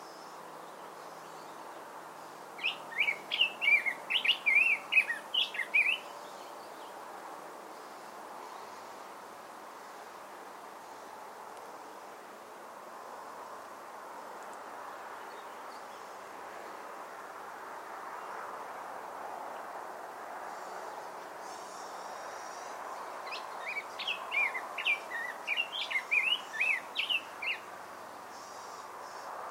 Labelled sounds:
Black-headed Grosbeak (Pheucticus melanocephalus)
- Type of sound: song
- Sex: male
- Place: Willapa Trail, Chehalis, Lewis County, Washington, United States
- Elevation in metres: 60
- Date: 2015-06-06 12:14
- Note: Adult male perched 3 meters from me and 3 meters off the ground in short, mixed, deciduous trees and brush. Juvenile Scrub Jays calling in background. Weather: hot, sunny, occasional breeze